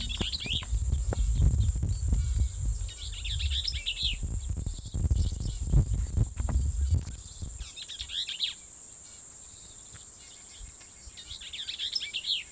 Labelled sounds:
Bell's Vireo (Vireo bellii)
- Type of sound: call, song
- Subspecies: bellii
- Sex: male
- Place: 4 (near Mansfield), Red River Parish, Louisiana, United States
- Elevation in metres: 40
- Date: 2015-06-28 10:14
- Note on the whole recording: Breeding. After xc276718. After a longer bout of light wind, recordings were resumed of the same male, which continuously sang. A White-eyed Vireo was heard just prior slightly farther to east. I'm almost certain that some lighter scold calls heard from beginning of recording, then throughout, represented another 1 or maybe even 2 Bell's, though not entirely certain, due to similarity to WEVI calls. If they are Bell's, then detection of up to 9-10 individuals for the refuge was possible- as another counted male was also found singing farther west afterward, close to La 1